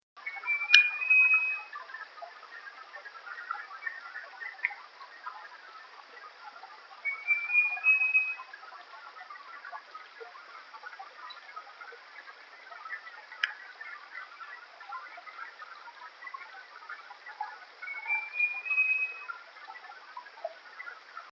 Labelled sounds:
Scaly-breasted Illadopsis (Illadopsis albipectus)
- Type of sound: song
- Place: Uganda Buhoma2, Bwindi Impenetrable Forest, Uganda
- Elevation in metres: 1520
- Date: 2010-06-15 10:11